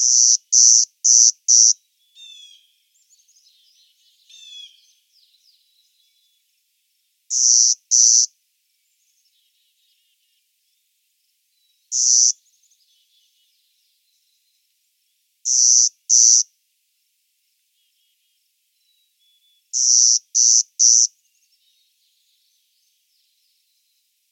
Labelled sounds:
Clay-colored Sparrow (Spizella pallida)
- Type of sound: song